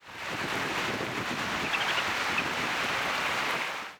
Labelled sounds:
Ruddy Turnstone (Arenaria interpres)
- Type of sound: flight call
- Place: Old Hunstanton, Norfolk, England, United Kingdom
- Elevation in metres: 10
- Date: 2020-05-16 9:56
- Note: Comments: From a flock of seven birds. Recording modifications: HPF 1000 Hz, 6 dB; normalised peak amplitude to -3.0 dB. Modified using Audacity. Recorded using Olympus LS-P1. Habitat (inc. vegetation and level): Rocky beach during low tide. Behaviour: Birds flushed by people on the beach. Sex (with ID cues): N/A. Weather and other conditions: Sunny and windy morning. Comments on other birds: N/A